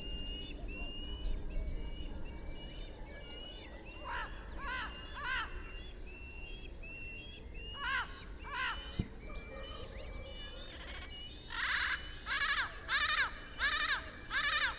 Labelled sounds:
Yellow-headed Amazon (Amazona oratrix)
- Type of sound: call